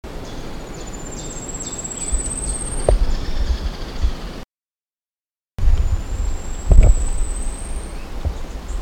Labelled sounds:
Brown-capped Whitestart (Myioborus brunniceps)
- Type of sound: Song
- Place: Calilegua NP, Jujuy, Argentina
- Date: 1997-01-10